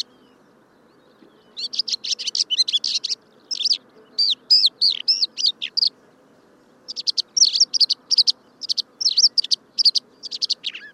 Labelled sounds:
Calandra Lark (Melanocorypha calandra)
- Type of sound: song